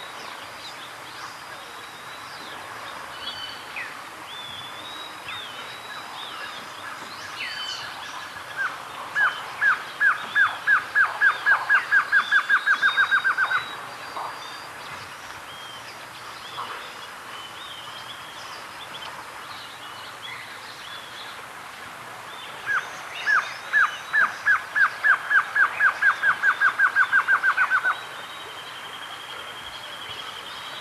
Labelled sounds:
Glossy Antshrike (Sakesphorus luctuosus)
- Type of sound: song